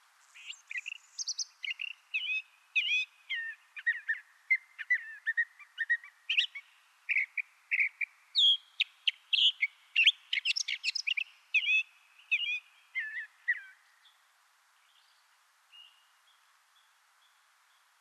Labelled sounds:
California Thrasher (Toxostoma redivivum)
- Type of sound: song